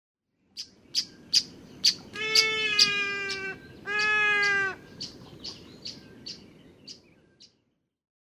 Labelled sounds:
Trumpeter Hornbill (Bycanistes bucinator)
- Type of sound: call
- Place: St Lucia area, Kwazulu-Natal, South Africa
- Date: 2014-11-02 07:00